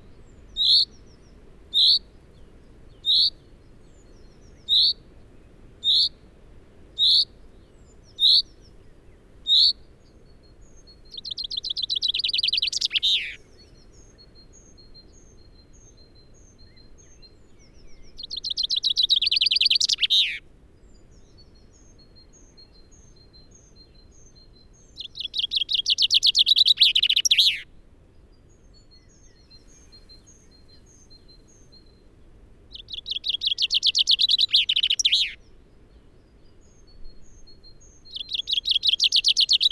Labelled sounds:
Common Chaffinch (Fringilla coelebs)